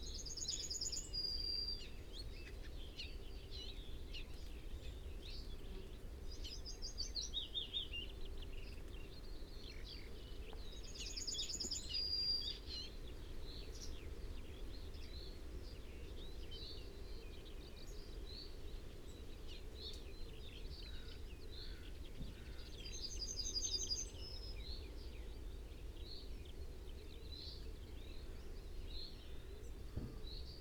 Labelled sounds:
Willow Warbler (Phylloscopus trochilus)